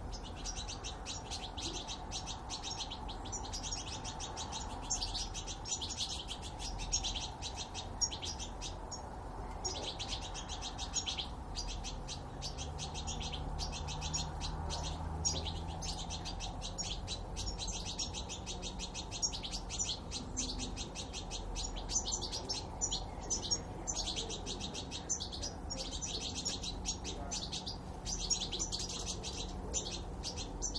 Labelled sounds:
European Goldfinch (Carduelis carduelis)